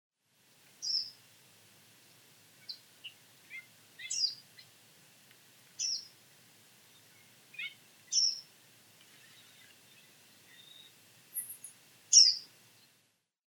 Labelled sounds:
Wood Pipit (Anthus nyassae)
- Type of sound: call
- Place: Mutinondo Wilderness, Zambia
- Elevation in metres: 1100
- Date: 2009-03-26